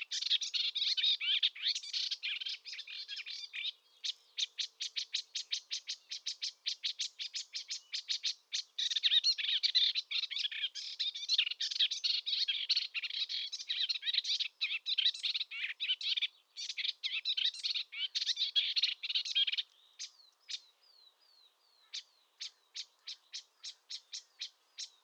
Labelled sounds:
Melodious Warbler (Hippolais polyglotta)
- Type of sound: song